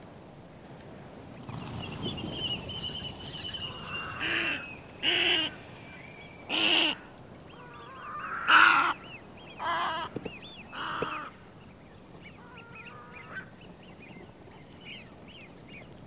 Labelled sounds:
Little Egret (Egretta garzetta)
- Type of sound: flight call
- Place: Barleycove, County Cork, Ireland
- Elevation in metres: 0
- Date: 2022-12-03 08:00